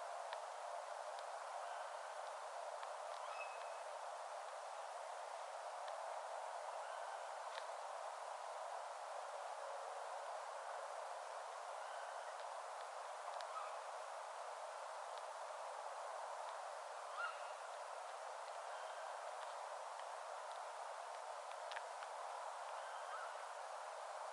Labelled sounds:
Tawny Owl (Strix aluco)
- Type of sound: call